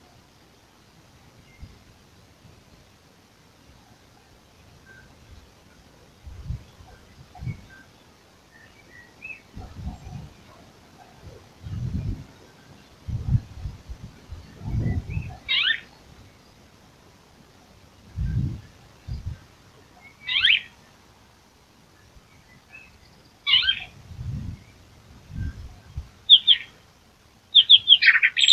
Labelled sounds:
Isabelline Wheatear (Oenanthe isabellina)
- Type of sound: song